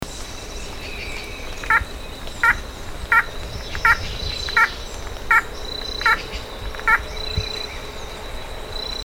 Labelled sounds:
Rio de Janeiro Antbird (Cercomacra brasiliana)
- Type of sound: song
- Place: Mata do Charme, Boa Nova-BA, Bahia, Brazil
- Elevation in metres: 800
- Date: 2022-09-19 06:00